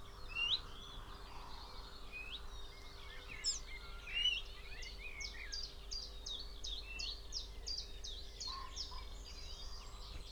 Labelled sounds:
Willow Warbler (Phylloscopus trochilus)